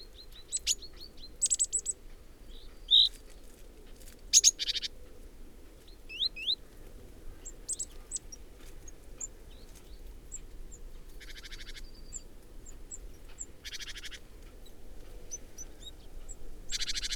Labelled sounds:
Great Tit (Parus major)
- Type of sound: call